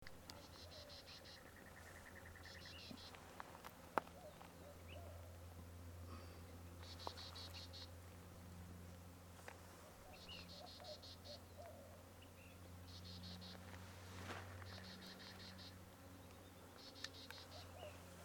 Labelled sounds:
Black-tailed Gnatcatcher (Polioptila melanura)
- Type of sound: call
- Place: Chino Canyon, Santa Rita Mnts., Arizona, United States
- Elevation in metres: 1100
- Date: 2016-04-27 09:30
- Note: Agitated calls given from the top of a tree